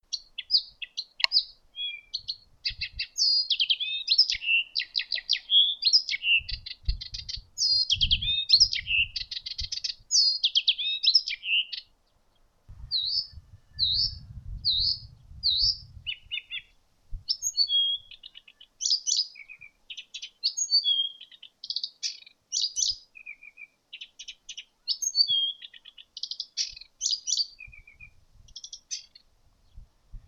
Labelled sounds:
Blyth's Reed Warbler (Acrocephalus dumetorum)
- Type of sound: song
- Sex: male
- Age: adult
- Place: Sin'yaly, Cheboksarskiy Rayon, Chuvashia, Russian Federation
- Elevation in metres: 140
- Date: 2020-06-14 10:30